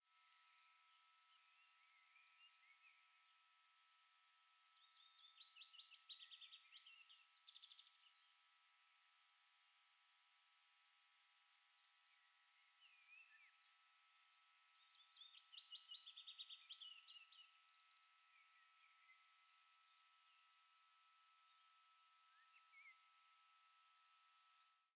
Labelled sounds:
Red-breasted Flycatcher (Ficedula parva)
- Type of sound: call
- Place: Hel, Powiat pucki, Pomorskie, Poland
- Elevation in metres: 10
- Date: 2021-05-24 16:30
- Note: High Pass Filter 2000 Hz, 12dB